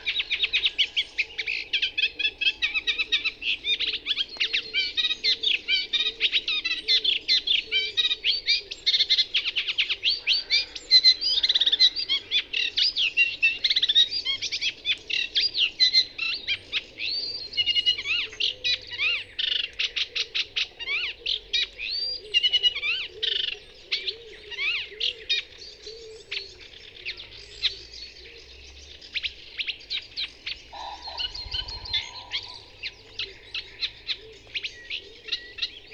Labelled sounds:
Eurasian Reed Warbler (Acrocephalus scirpaceus)
- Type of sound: song